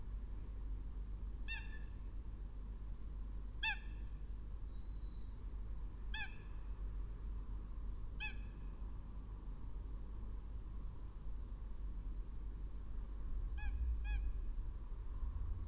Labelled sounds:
Eurasian Coot (Fulica atra)
- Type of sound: nocturnal flight call
- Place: Great Britain, North Yorkshire, England, United Kingdom
- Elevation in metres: 30
- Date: 2020-05-03 01:30